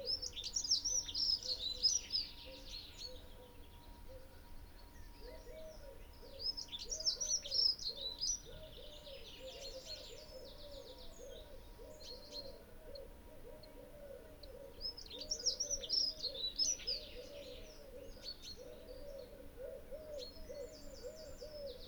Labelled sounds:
Dunnock (Prunella modularis)
- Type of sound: song